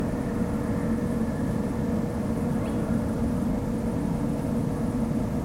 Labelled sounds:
Spotted Crake (Porzana porzana)
- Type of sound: nocturnal flight call
- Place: Rochefort, Namur, Wallonie, Belgium
- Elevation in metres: 240
- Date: 2021-08-13 03:30